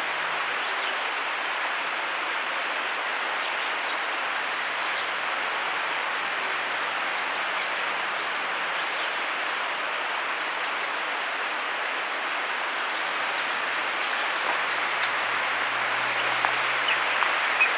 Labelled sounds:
Fulvous-headed Brushfinch (Atlapetes fulviceps)
- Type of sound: call